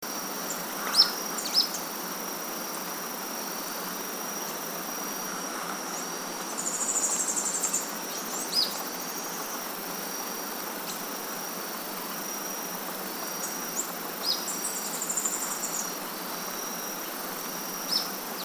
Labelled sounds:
Grey Elaenia (Myiopagis caniceps)
- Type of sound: call
- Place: Monte Alegre, Telêmaco Borba, Paraná, Brazil
- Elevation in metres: 850
- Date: 2016-02-25 07:00